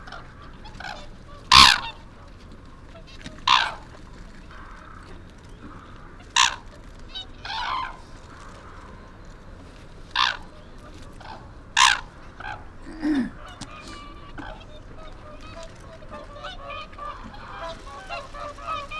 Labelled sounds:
Red-crowned Crane (Grus japonensis)